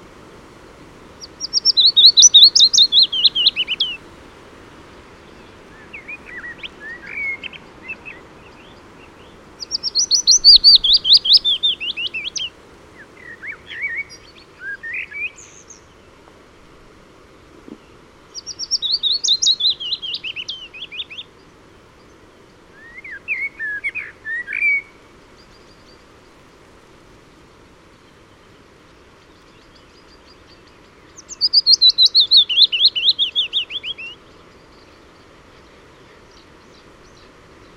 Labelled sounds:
Willow Warbler (Phylloscopus trochilus)
- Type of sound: song